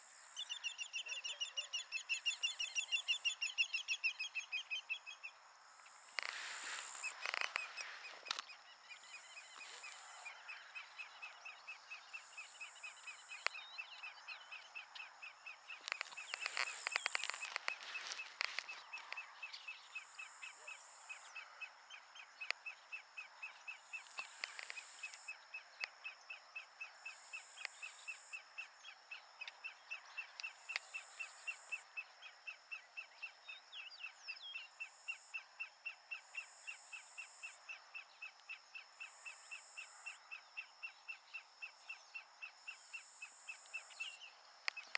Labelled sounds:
Greater Yellowlegs (Tringa melanoleuca)
- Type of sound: alarm call
- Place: Barcelona de Indios, Bolívar, Colombia
- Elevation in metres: 2
- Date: 2016-12-05 06:20